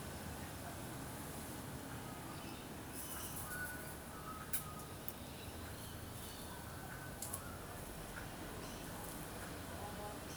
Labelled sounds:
Noisy Miner (Manorina melanocephala)
- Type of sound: call